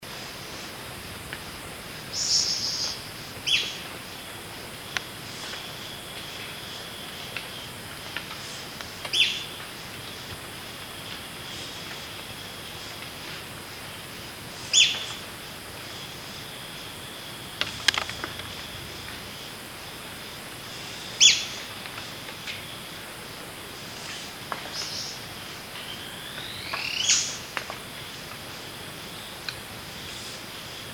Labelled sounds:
Yellow-throated Spadebill (Platyrinchus flavigularis)
- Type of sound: call, song, calls
- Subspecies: flavigularis
- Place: Morona-Santiago: w-slope Cord. de Cutucú, Ecuador
- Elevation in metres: 1425
- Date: 2002-08-18 10:15